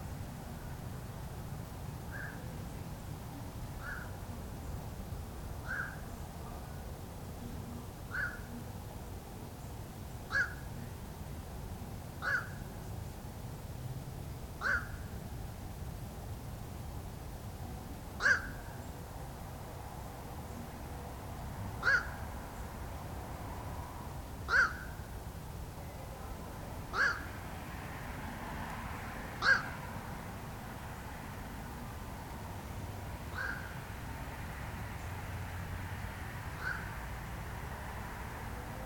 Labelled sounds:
Black-crowned Night Heron (Nycticorax nycticorax)
- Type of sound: nocturnal flight call
- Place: Aarberg BE, Switzerland
- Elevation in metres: 440
- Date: 2023-09-14 22:30